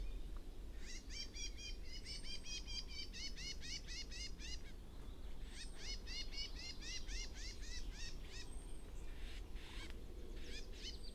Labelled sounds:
Great Tit (Parus major)
- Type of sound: begging call
- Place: Mendip District (near Westhay), Somerset, England, United Kingdom
- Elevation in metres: 0
- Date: 2017-05-14 08:18